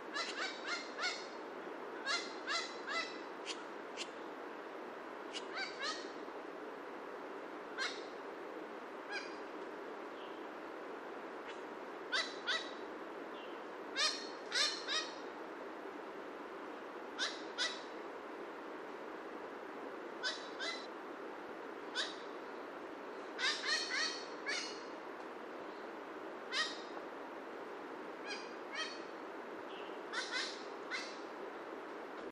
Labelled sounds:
Horned Parakeet (Eunymphicus cornutus)
- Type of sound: call